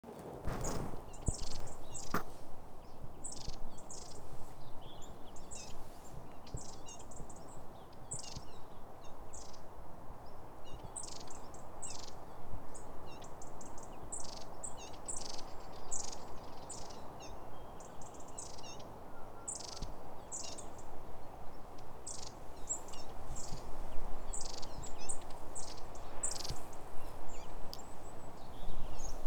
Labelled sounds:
Long-tailed Tit (Aegithalos caudatus)
- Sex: female, male
- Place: Baix Llobregat (near Sant Boi de Llobregat), Barcelona, Catalunya, Spain
- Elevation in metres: 70
- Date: 2020-01-19 09:00